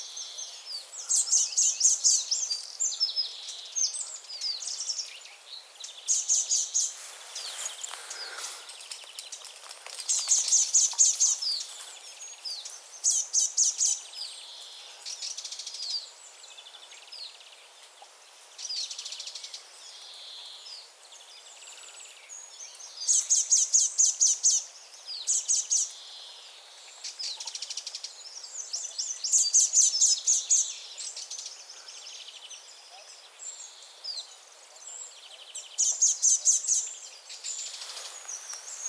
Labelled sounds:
Eurasian Blue Tit (Cyanistes caeruleus)
- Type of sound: call
- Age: adult
- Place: Ervedal, Avis, Portalegre, Portugal
- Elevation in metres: 200
- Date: 2024-03-04 08:30
- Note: Editing: High-pass filter. Bird calling while feeding on top of a tree